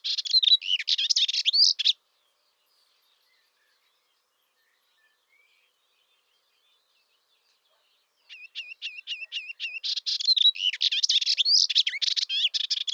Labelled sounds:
Melodious Warbler (Hippolais polyglotta)
- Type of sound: song